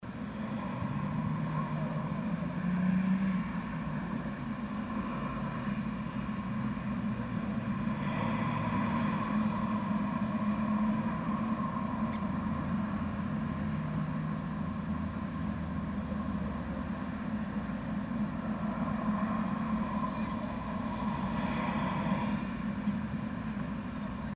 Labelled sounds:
Redwing (Turdus iliacus)
- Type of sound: call, nocturnal flight call
- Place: Białystok, Białystok, podlaskie, Poland
- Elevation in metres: 150
- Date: 2019-11-14 21:00
- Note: I've decided to upload an unedited file so the gapp call sounds natural. It is my second Redwing giving that kind of call during nocmig session ( the first one- XC505014 )